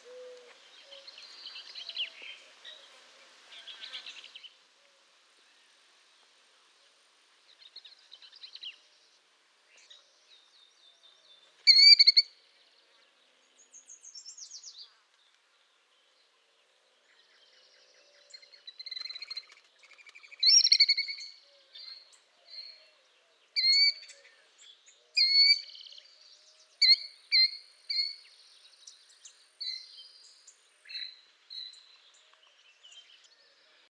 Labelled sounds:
Killdeer (Charadrius vociferus)
- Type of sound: flight call